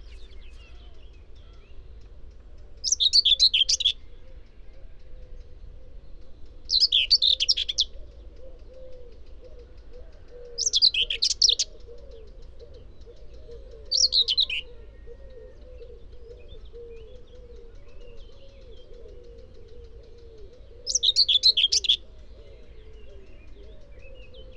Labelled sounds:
Common Whitethroat (Curruca communis)
- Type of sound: song